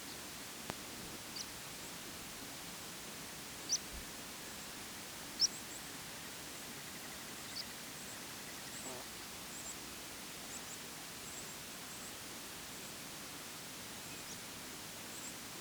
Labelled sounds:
Meadow Pipit (Anthus pratensis)